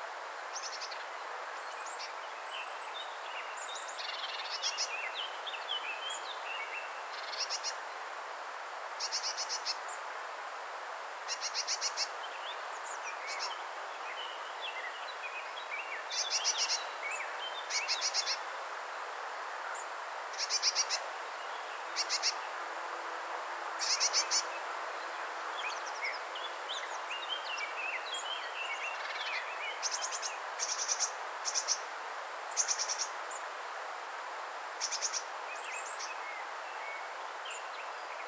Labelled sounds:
Eurasian Blue Tit (Cyanistes caeruleus)